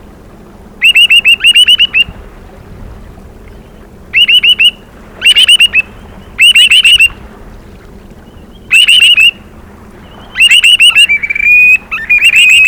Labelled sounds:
Terek Sandpiper (Xenus cinereus)